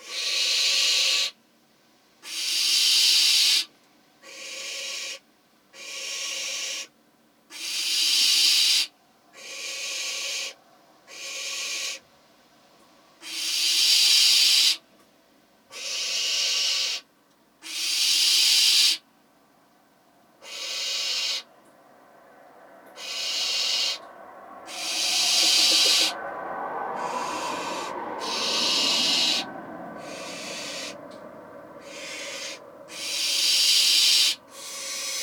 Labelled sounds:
Western Barn Owl (Tyto alba)
- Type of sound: begging call